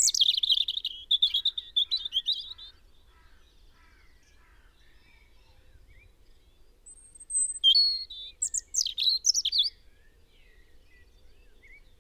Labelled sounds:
European Robin (Erithacus rubecula)
- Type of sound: song